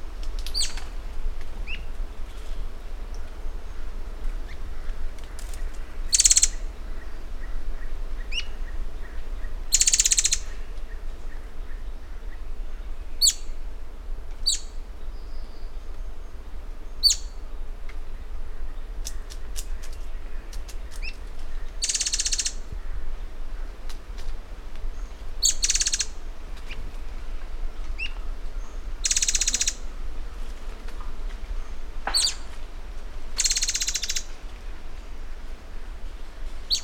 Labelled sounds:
Ferruginous Antbird (Drymophila ferruginea)
- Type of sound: call